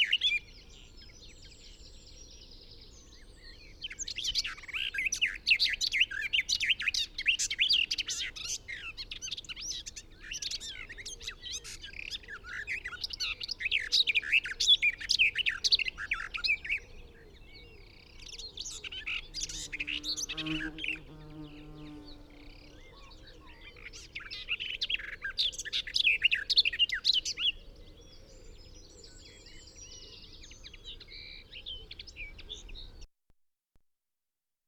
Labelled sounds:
Garden Warbler (Sylvia borin)
- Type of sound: song